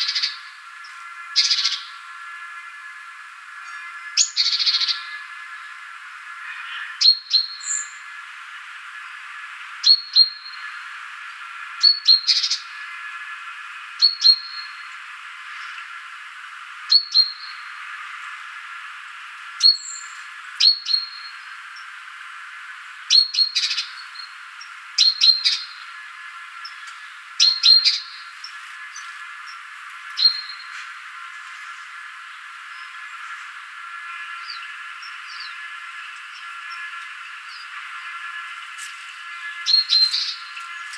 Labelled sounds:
Great Tit (Parus major)
- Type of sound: call